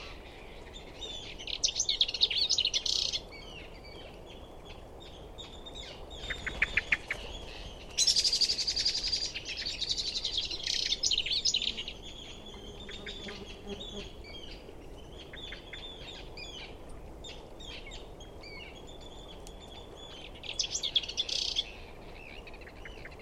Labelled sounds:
Arctic Tern (Sterna paradisaea)
- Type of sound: call